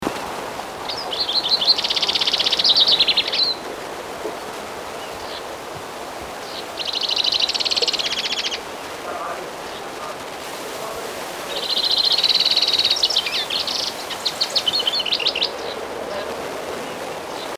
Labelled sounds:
Black-chinned Siskin (Spinus barbatus)
- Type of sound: song
- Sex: male
- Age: adult
- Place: El Chaltén, Lago Argentino Department, Santa Cruz, Argentina
- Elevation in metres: 420
- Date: 2020-01-07 17:00